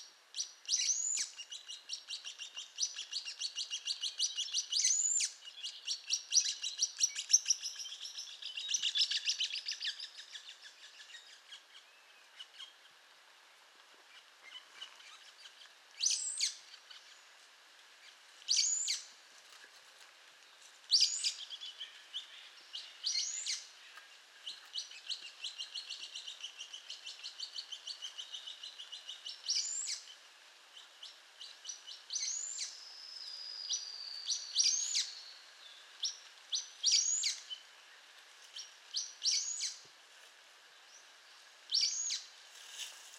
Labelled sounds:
Sulphur-bellied Flycatcher (Myiodynastes luteiventris)
- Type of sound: call